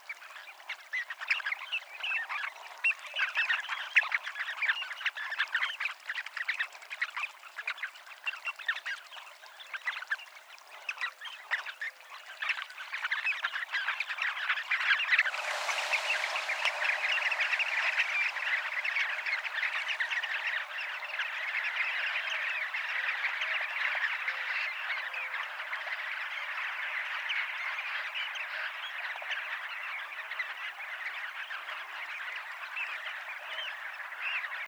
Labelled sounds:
Dunlin (Calidris alpina)
- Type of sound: call